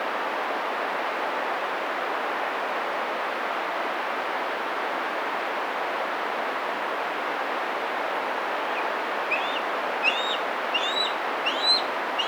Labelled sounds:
Harris's Hawk (Parabuteo unicinctus)